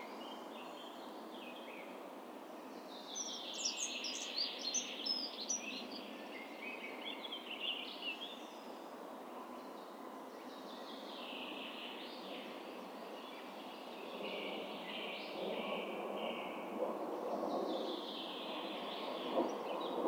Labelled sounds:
Dunnock (Prunella modularis)
- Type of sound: song